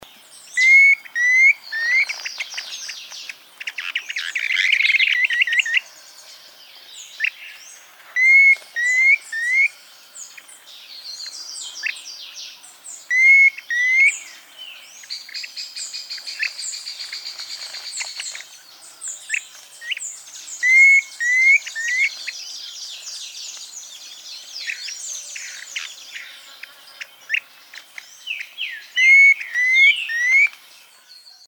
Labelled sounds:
Planalto Tyrannulet (Phyllomyias fasciatus)
- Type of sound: song
- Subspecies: brevirostris
- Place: Tiradentes, MG, Brazil
- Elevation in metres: 900
- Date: 2003-09-13 06:30
- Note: Trail up Serra de S‹o JosŽ. Scrub and semi-deciduous forest.These are Songs A and B in our DVD-ROM 'Birds of Brazil'